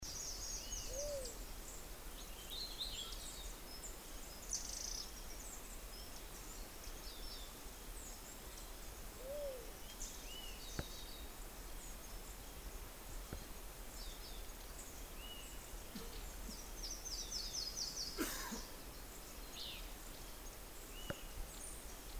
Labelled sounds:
Tolima Dove (Leptotila conoveri)
- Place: Conbeima canyon. Ibague. Tolima, Colombia
- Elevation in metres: 1700
- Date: 2011-02-25 6:20